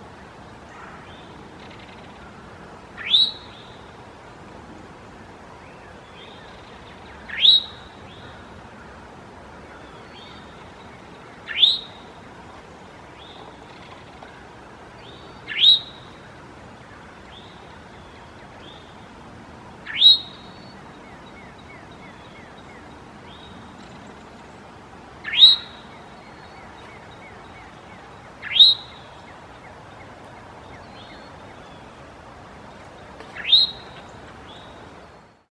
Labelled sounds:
Eastern Towhee (Pipilo erythrophthalmus)
- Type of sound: call